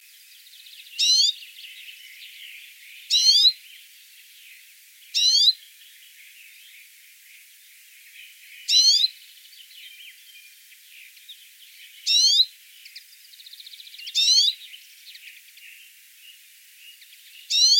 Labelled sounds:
Lesser Redpoll (Acanthis cabaret)
- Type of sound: call
- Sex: male
- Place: Eriz, Interlaken District, Bern, Switzerland
- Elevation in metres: 1600
- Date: 2015-05-18 10:30